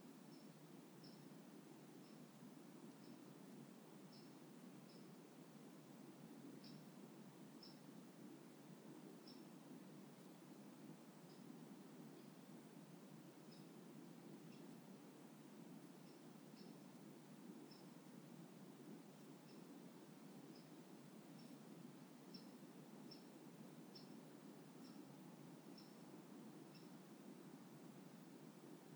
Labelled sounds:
Great Spotted Woodpecker (Dendrocopos major)
- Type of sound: alarm call